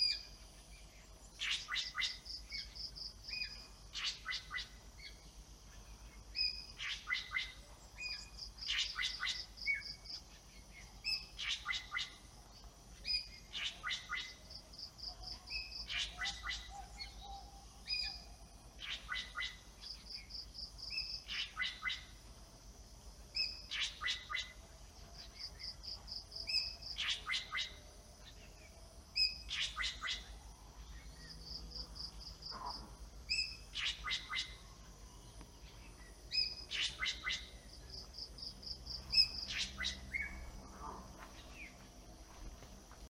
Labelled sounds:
Greater Racket-tailed Drongo (Dicrurus paradiseus)